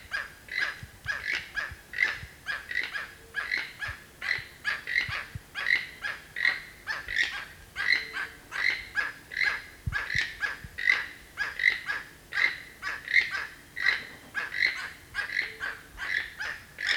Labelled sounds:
Keel-billed Toucan (Ramphastos sulfuratus)
- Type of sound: song